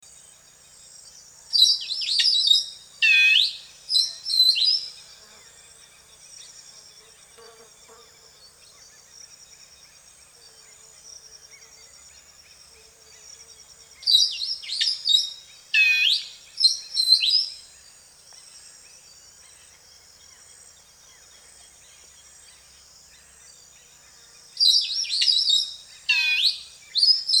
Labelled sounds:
Meyer's Parrot (Poicephalus meyeri)
- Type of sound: song
- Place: Ntanda Cottage, Chingola, Copperbelt Province, Zambia
- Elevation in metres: 1300
- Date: 2024-01-06
- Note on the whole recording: Two birds singing from top of lone tree in floodplain